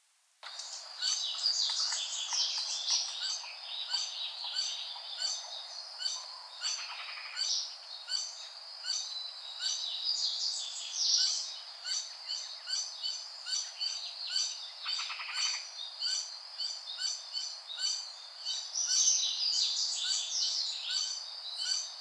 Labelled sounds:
Green Hermit (Phaethornis guy)
- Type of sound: song
- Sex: male
- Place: Universidad del Quindío, Armenia, Quindio, Colombia
- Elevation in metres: 1500
- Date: 2007-11-07 07:40
- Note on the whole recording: Ref: OHM003A 2107. Grupo de 3 a 5 individuos en sotobosque de Heliconia sp y Calathea sp, perchados a 50cm del suelo o mas bajo. Interior de bosque secundario, dominado por Guadua angustifolia. 10m del Mic. Vocalización natural. En el fondo canto de la rana cohete: Colostethus fraterdanielli